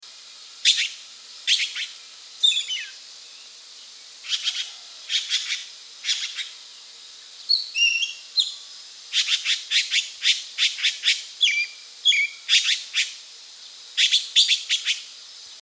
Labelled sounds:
Red-billed Blue Magpie (Urocissa erythroryncha)
- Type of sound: call
- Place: Jixian, Qinlin mountains, Shaanxi province, China
- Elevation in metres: 800
- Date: 2006-07-02 11:00
- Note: more than one bird